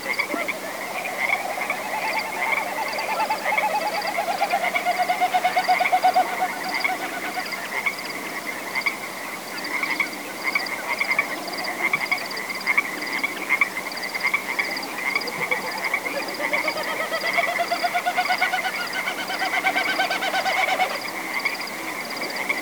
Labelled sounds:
Wilson's Snipe (Gallinago delicata)
- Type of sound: winnowing